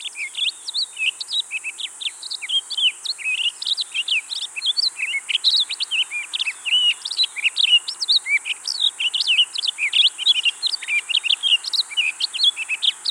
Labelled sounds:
Townsend's Solitaire (Myadestes townsendi)
- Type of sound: song